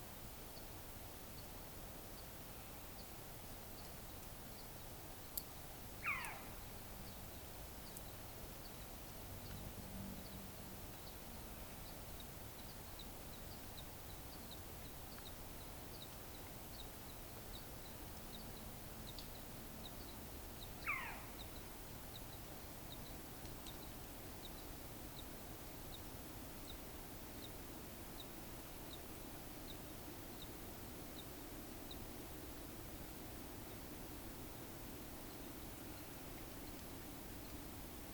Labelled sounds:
Australian Owlet-nightjar (Aegotheles cristatus)
- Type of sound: call